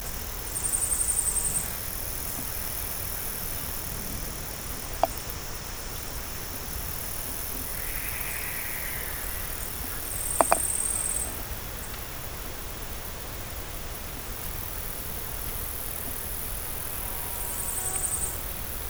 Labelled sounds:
Yellow-faced Grassquit (Tiaris olivaceus)
- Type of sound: song
- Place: Cachote, Barahona, Dominican Republic
- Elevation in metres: 1200
- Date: 2013-10-31 11:00
- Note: Recorded at the edge of a grassy field. The trees in the area were a broadleaf forest. Modifications to the file: cropped at both ends and amplified by a factor of four. Equipment: Olympus LS-10 & Sennheiser MKE-400